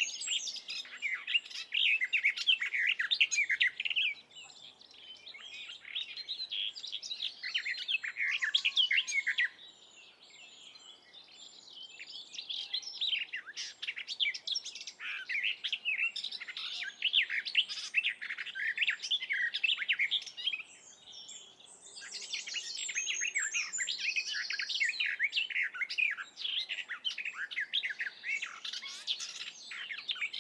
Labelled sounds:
Garden Warbler (Sylvia borin)
- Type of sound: song